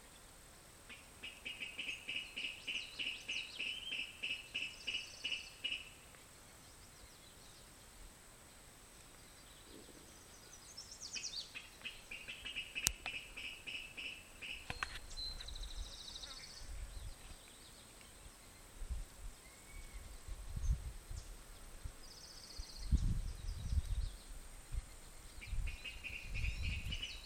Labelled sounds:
Virginia Rail (Rallus limicola)
- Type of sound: call